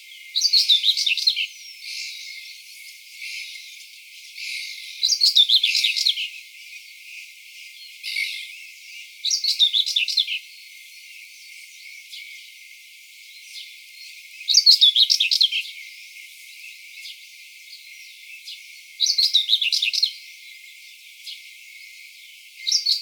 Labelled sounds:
Common Whitethroat (Curruca communis)
- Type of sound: song